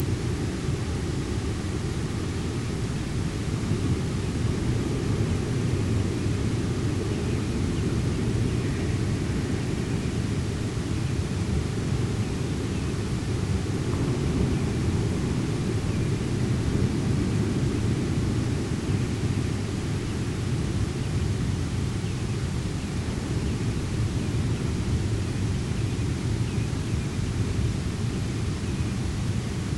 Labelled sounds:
Common Redshank (Tringa totanus)
- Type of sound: nocturnal flight call
- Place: Tory Island, County Donegal, County Donegal, Ireland
- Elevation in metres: 10
- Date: 2021-08-05 03:00